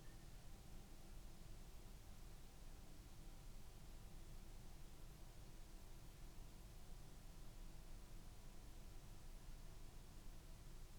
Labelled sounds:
Tawny Owl (Strix aluco)